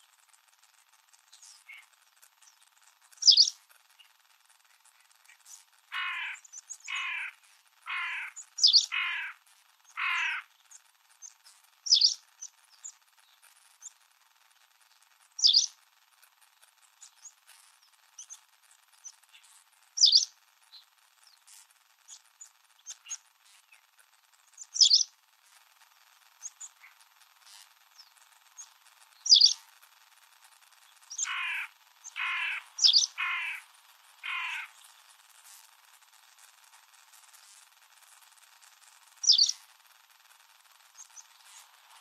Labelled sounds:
White Wagtail (Motacilla alba)